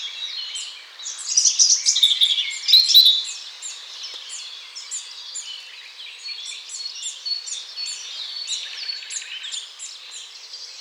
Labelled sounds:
Common Chaffinch (Fringilla coelebs)